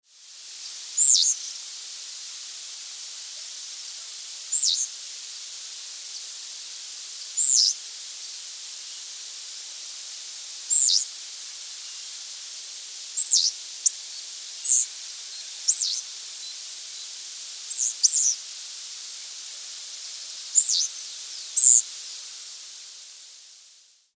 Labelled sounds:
Pampa Finch (Embernagra platensis)
- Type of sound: song
- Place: Uruguay Arroyo Maldonado, Maldonado, Uruguay
- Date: 2005-02-15